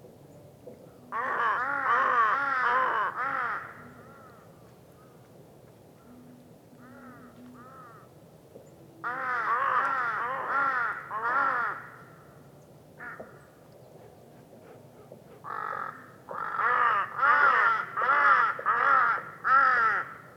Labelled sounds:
Large-billed Crow (Corvus macrorhynchos)
- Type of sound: call